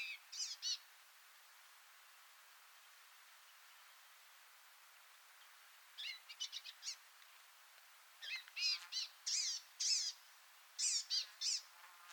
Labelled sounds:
Blue-grey Gnatcatcher (Polioptila caerulea)
- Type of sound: song